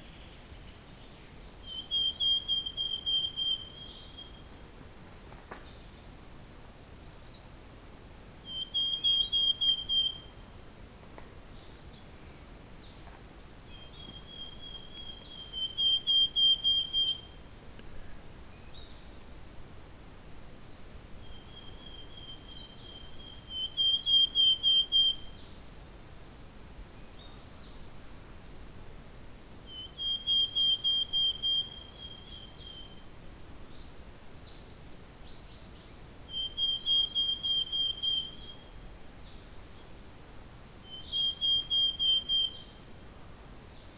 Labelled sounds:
Willow Tit (Poecile montanus)